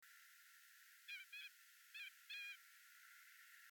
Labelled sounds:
Eurasian Coot (Fulica atra)
- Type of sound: flight call
- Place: Lommel, Limburg, Vlaams Gewest, Belgium
- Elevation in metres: 50
- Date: 2017-10-25 02:00
- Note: Nachtopname telpost Kristallijn Maatheide